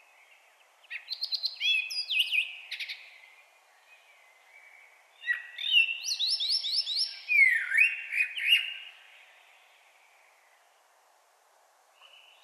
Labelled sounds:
Chinese Blackbird (Turdus mandarinus)